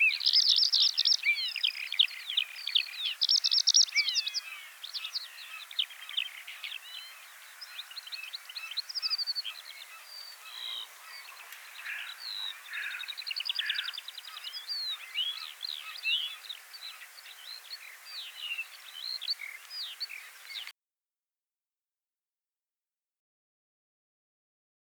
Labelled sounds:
Eurasian Skylark (Alauda arvensis)
- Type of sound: song